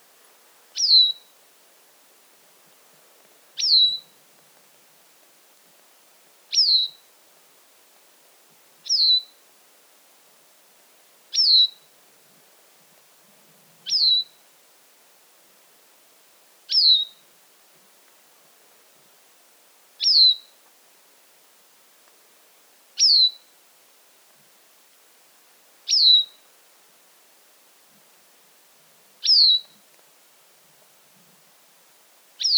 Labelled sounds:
Bicknell's Thrush (Catharus bicknelli)
- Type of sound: call